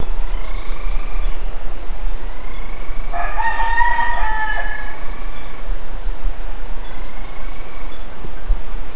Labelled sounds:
Pale-bellied Tapaculo (Scytalopus griseicollis)
- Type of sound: call
- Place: Vereda Alfaro, San Mateo, Boyacá, Colombia
- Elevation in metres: 2900
- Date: 2019-07-06 6:33